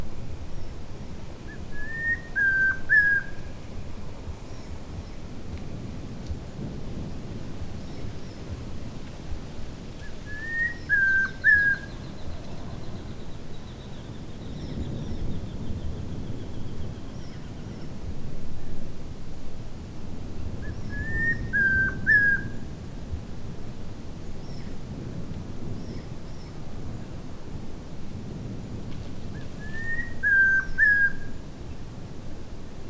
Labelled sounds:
Chestnut-crowned Antpitta (Grallaria ruficapilla)
- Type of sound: song
- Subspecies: ruficapilla
- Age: adult
- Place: Parque Ecológico Pionono Sopó, Cundinamarca, Colombia
- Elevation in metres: 3200
- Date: 2021-09-03 17:00